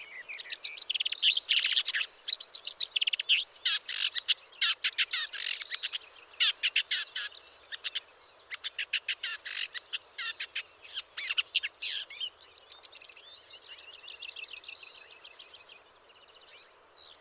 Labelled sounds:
Woodchat Shrike (Lanius senator)
- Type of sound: song